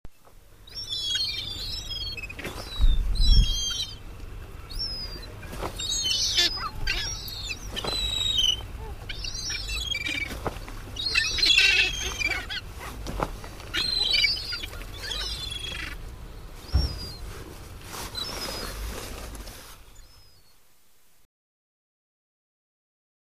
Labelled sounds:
European Herring Gull (Larus argentatus)
- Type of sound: calls of juveniles
- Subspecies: argenteus
- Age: juvenile
- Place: Portree, Isle of Skye, Scotland, United Kingdom